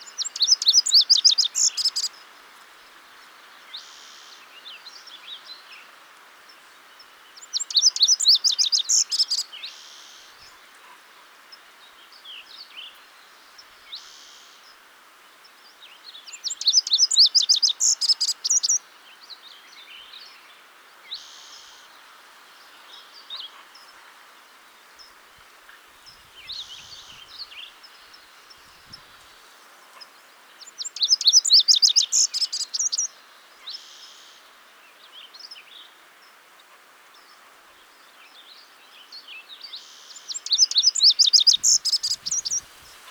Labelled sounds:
Lazuli Bunting (Passerina amoena)
- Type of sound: song